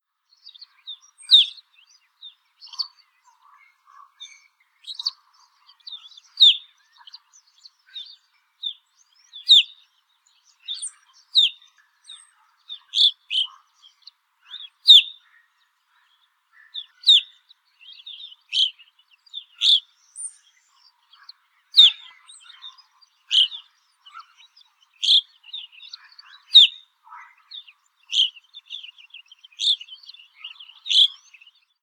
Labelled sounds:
Evening Grosbeak (Hesperiphona vespertina)
- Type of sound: call
- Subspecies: brooksi
- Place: Logan, Cache County, Utah, United States
- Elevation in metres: 1400
- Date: 2011-05-10 17:14
- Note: Type 1 flight calls (Sewall et al. 2004) and trill calls